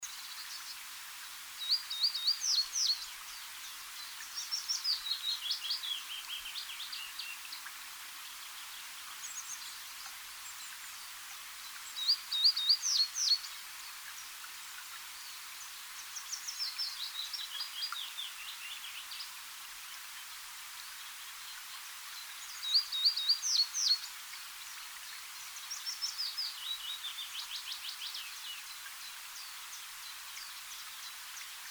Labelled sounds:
Common Reed Bunting (Emberiza schoeniclus)
- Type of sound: song
- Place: Garmisch-Partenkirchen (near Murnau), Oberbayern, Bayern, Germany
- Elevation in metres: 600
- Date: 2017-05-23 08:00